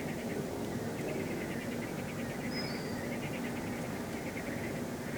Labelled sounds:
Common Sandpiper (Actitis hypoleucos)
- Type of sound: nocturnal flight call
- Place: Moeskroen, Henegouwen, Waals Gewest, Belgium
- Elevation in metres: 30
- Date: 2020-05-10 03:58